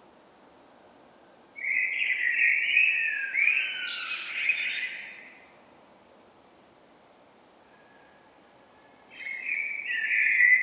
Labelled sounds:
Common Blackbird (Turdus merula)